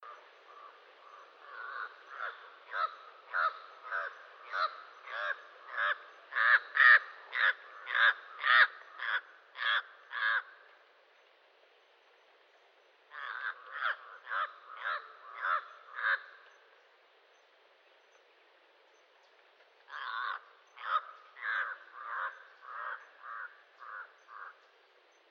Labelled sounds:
Jamaican Crow (Corvus jamaicensis)
- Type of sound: call
- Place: Ecclesdown Rd, Jamaica
- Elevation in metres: 300
- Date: 2016-03-09 16:30